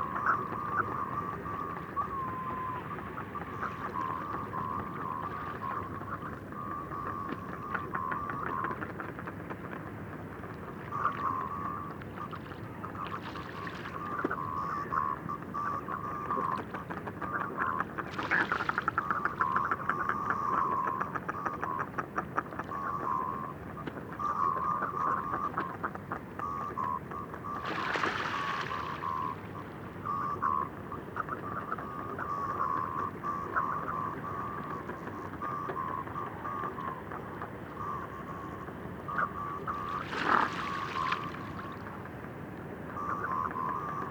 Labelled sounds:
Common Merganser (Mergus merganser)
- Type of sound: call